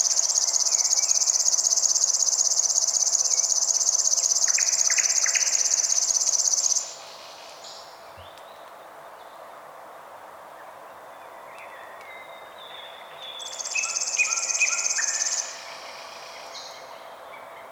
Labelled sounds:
River Warbler (Locustella fluviatilis)
- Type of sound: song